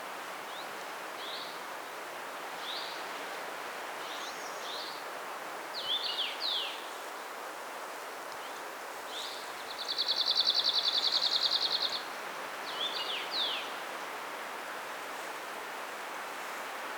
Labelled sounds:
Common Rosefinch (Carpodacus erythrinus)
- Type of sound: song
- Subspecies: grebnitskii
- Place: Rechka Mishiha village at Baikal Ringing Station, Tankhoy, Irkutsk, Russian Federation
- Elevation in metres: 461
- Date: 2018-05-27 07:08